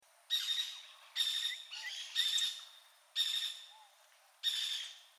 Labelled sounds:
Golden-cheeked Woodpecker (Melanerpes chrysogenys)
- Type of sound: call
- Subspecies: flavinuchus
- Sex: male
- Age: adult
- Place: Rancho Tierra Colorada, Mexico
- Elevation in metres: 800
- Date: 2021-09-21 08:00